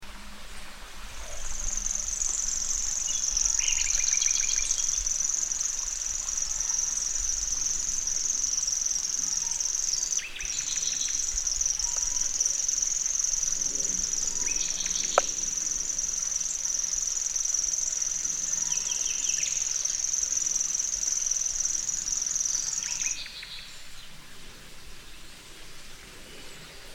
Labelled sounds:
Common Grasshopper Warbler (Locustella naevia)
- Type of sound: song
- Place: Anoia (near Ódena), Barcelona, Cataluña, Spain
- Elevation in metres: 550
- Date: 2021-04-27 11:00